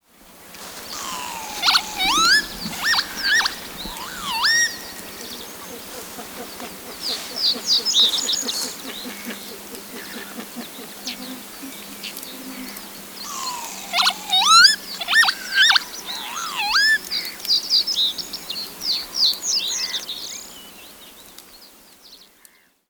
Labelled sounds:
Northern Lapwing (Vanellus vanellus)
- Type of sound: flight call, Wing beats
- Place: Skals, Viborg Municipality, Central Denmark Region, Denmark
- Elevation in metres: 0
- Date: 2022-05-01 09:52